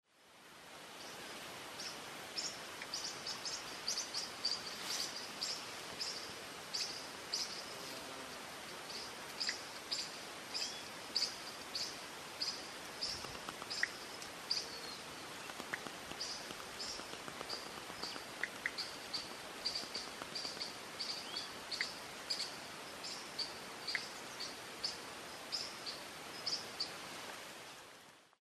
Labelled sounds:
Pacific Parrotlet (Forpus coelestis)
- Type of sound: call, song
- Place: Reserva Natural La Ceiba (Zapotillo - Loja) Cabeza de Toro, Ecuador
- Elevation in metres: 460
- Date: 2015-07-17 07:00